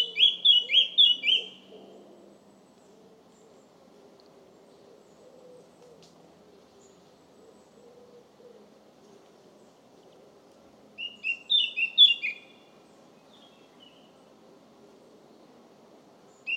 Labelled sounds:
Eurasian Blackcap (Sylvia atricapilla)
- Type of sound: song